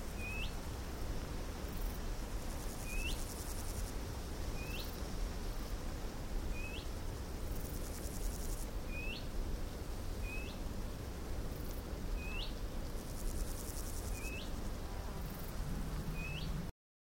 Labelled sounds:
Willow Warbler (Phylloscopus trochilus)
- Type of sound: call